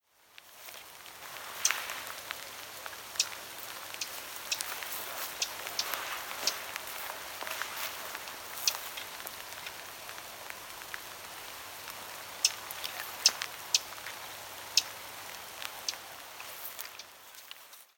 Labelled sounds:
Dusky Warbler (Phylloscopus fuscatus)
- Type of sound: call
- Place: Campagnola Emilia, Provincia di Reggio Emilia, Emilia-Romagna, Italy
- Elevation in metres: 20
- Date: 2017-10-01 08:30
- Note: iPhone recording